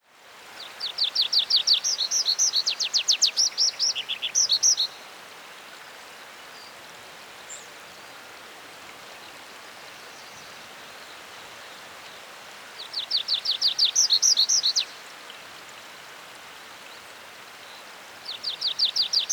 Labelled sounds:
Tree Pipit (Anthus trivialis)
- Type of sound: song
- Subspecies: trivialis
- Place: Lavigerie, Cantal, Auvergne-Rhône-Alpes, France
- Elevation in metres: 1400
- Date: 2017-05-24 11:05
- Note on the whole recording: Same bird as XC392891 and XC392892. High-pass filtered (1500Hz, 6dB)